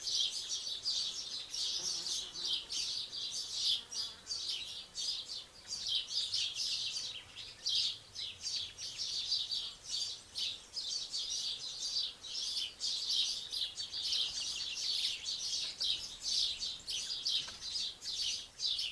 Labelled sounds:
House Sparrow (Passer domesticus)